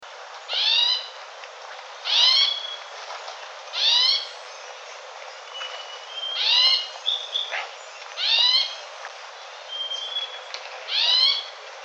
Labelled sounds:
Slaty-backed Nightingale-Thrush (Catharus fuscater)
- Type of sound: alarm call
- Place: Cerro Chucanti, Darien Province, Panama
- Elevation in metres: 1000
- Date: 2005-06-16